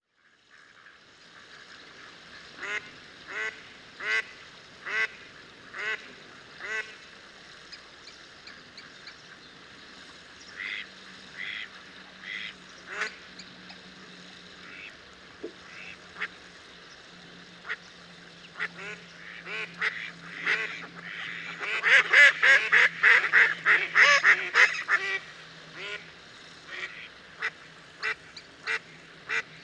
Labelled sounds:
Mallard (Anas platyrhynchos)
- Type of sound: call
- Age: adult
- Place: Escalona (near Novés), Toledo, Castile-La Mancha, Spain
- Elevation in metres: 550
- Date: 2023-02-25 11:00
- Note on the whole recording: Flock of mallards swimming on a lagoon